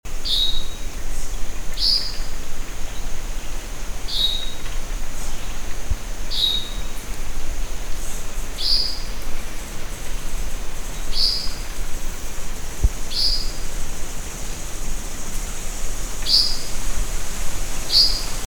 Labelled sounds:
Grey-headed Bulbul (Brachypodius priocephalus)
- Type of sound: call
- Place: Near the Jungle Hut, Masinagudi, Tamil Nadu, India
- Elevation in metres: 1000
- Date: 2011-05-28 11:45